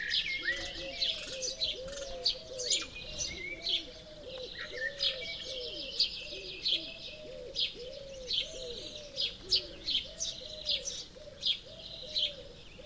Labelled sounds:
Eurasian Tree Sparrow (Passer montanus)
- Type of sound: call
- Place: Ryedale District (near Helperthorpe), North Yorkshire, England, United Kingdom
- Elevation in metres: 80
- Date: 2014-06-04 05:26
- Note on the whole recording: Tree sparrow call soundscape ... not filtered ... parabolic